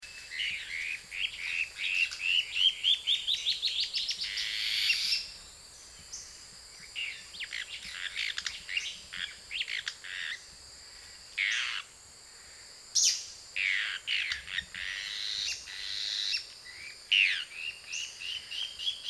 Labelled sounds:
Dusky-throated Antshrike (Thamnomanes ardesiacus)
- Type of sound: call, song
- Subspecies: ardesiacus
- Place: Yasuní Research Station, Parque Nacional Yasuní, Orellana, Ecuador
- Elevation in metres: 250
- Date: 2010-08-18 12:10